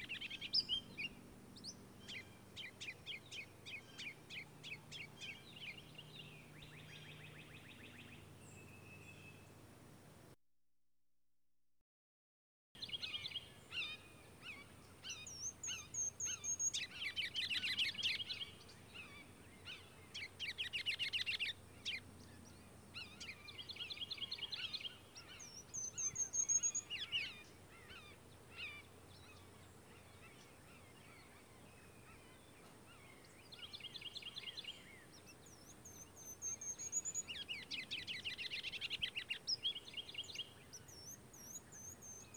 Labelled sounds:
Ruby-crowned Kinglet (Corthylio calendula)